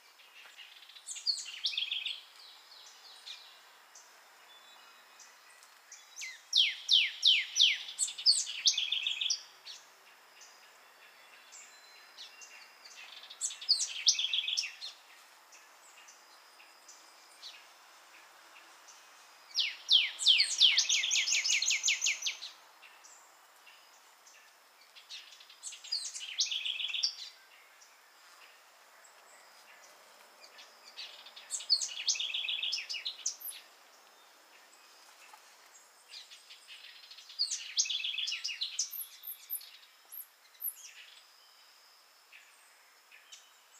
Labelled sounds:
Green-backed Sparrow (Arremonops chloronotus)